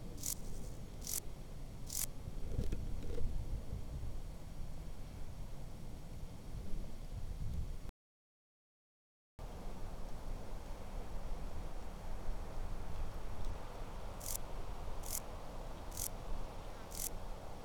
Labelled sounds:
Euchorthippus pulvinatus
- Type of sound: calling song